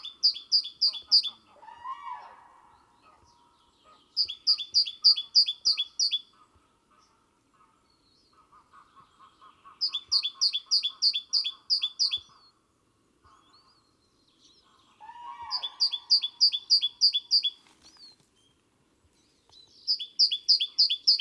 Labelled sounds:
Great Tit (Parus major)
- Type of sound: song